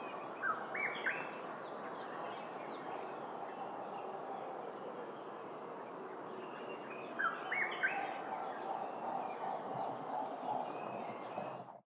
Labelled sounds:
Livingstone's Turaco (Tauraco livingstonii)
- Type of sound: call